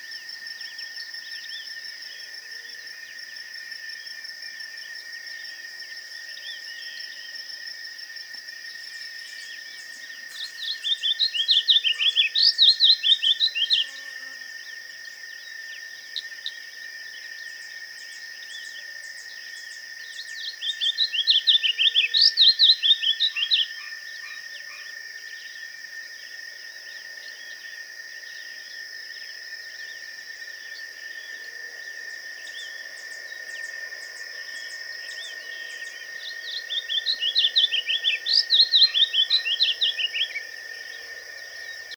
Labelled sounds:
Southern Yellowthroat (Geothlypis velata)
- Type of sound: song